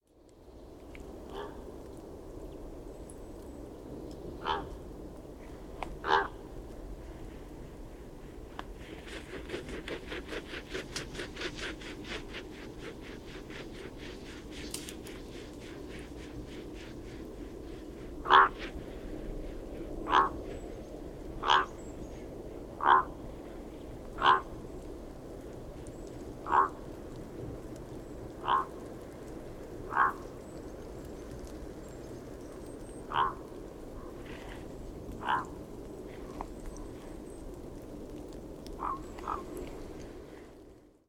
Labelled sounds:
Northern Raven (Corvus corax)
- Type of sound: call
- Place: Jönköping, Jönköpings län, Sweden
- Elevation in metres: 220
- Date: 2014-02-20 11:00